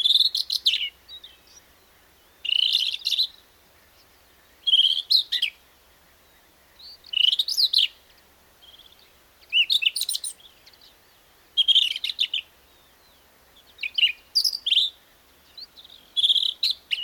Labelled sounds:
Rufous-tailed Scrub Robin (Cercotrichas galactotes)
- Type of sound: song